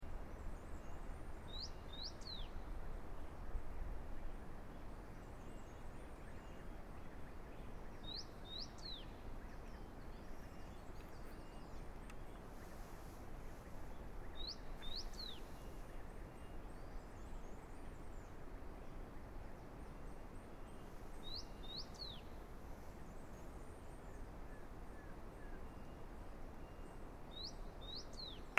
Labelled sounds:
Slaty Brushfinch (Atlapetes schistaceus)
- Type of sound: song
- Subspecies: schistaceus
- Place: Guango lodge, Napo, Ecuador
- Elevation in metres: 2700
- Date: 2009-10-26 06:50